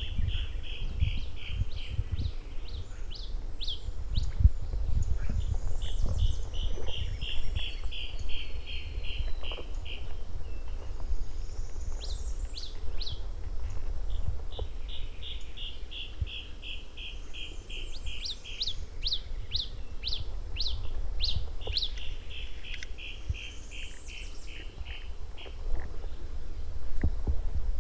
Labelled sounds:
Black-billed Scythebill (Campylorhamphus falcularius)
- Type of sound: song